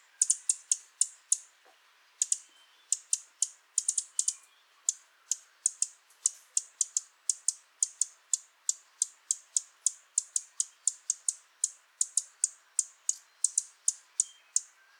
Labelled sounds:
Asian Stubtail (Urosphena squameiceps)
- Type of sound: call
- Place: Pak Sha O, Sai Kung District, New Territories, Hong Kong, China
- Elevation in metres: 70
- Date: 2017-11-27 07:30
- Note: Evergreen broadleaf secondary forest with light to moderate understorey. Normalised, 10dB NR, 24dB HP 1kHz